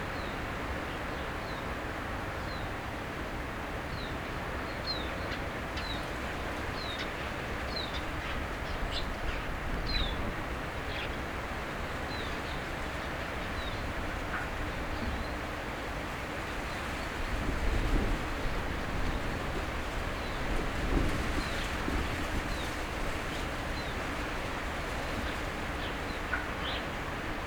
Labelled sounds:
Eurasian Siskin (Spinus spinus)
- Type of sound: flight call
- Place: Minnertsga, Waadhoeke, Friesland, Netherlands
- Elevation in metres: 0
- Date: 2021-10-29 11:00